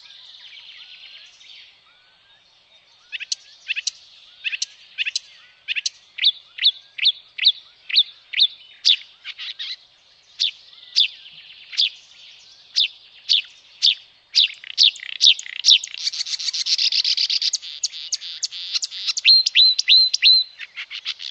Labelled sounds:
Marsh Warbler (Acrocephalus palustris)
- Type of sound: song